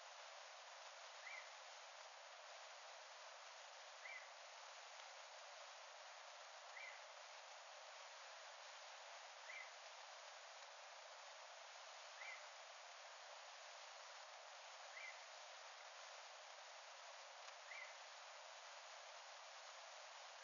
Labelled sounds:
Hooded Tinamou (Nothocercus nigrocapillus)
- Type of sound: song